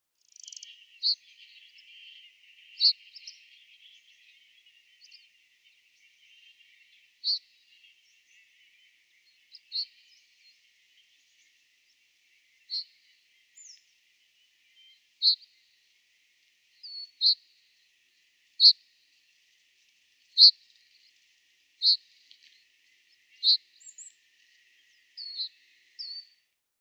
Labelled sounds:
Common Reed Bunting (Emberiza schoeniclus)
- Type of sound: call
- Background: Graspieper)
- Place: Achterhaven Zeebrugge, West-Vlaanderen, Belgium
- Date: 2007-09-30 08:15